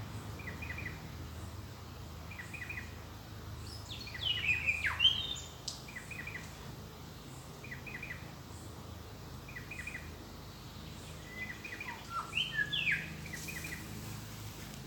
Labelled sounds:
Grey Shrikethrush (Colluricincla harmonica)
- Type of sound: song